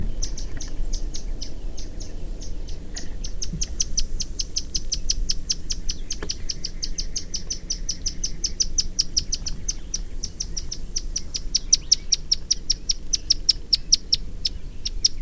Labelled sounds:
Verdin (Auriparus flaviceps)
- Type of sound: call
- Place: General Bravo, Nuevo León, Mexico
- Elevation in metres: 260
- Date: 2017-07-17 11:00